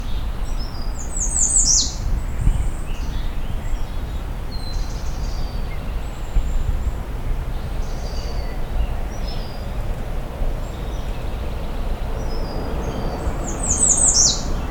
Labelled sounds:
American Redstart (Setophaga ruticilla)
- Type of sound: Song
- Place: Michigan, St. Clair County, United States
- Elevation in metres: 250
- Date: 2008-06-17
- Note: Road noise in background